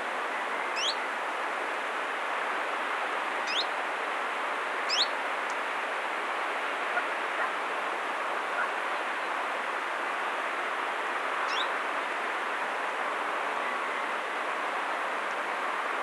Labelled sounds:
Common Chiffchaff (Phylloscopus collybita)
- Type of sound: call